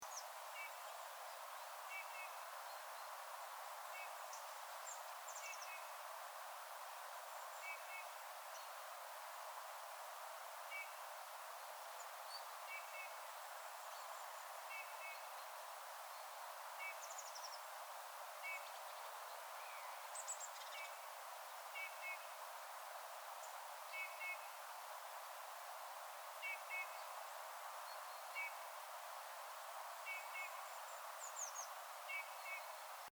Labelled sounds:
Eurasian Bullfinch (Pyrrhula pyrrhula)
- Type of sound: call
- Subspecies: pyrrhula
- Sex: male
- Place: Walheim, Baden-Württemberg, Germany
- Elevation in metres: 240
- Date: 2012-11-12
- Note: Three recordings of the same male (XC164974 and XC164976). Flying closer, landing, sitting in the bushes and calling for several minutes. Early morning. 2. recording: Sitting and calling, one and two syllable calls